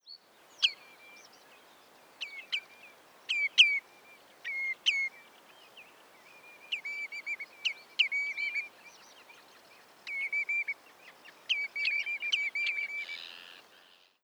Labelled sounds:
Common Redshank (Tringa totanus)
- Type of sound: alarm call, call, flight call
- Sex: female, male
- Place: Laheküla, Hiiumaa vald, Hiiu County, Estonia
- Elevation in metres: 0
- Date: 2022-06-04 06:30